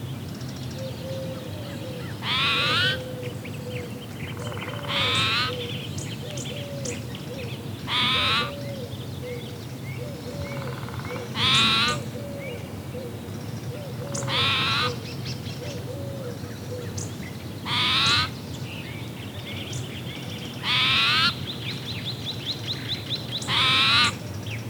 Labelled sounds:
Spotted Towhee (Pipilo maculatus)
- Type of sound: call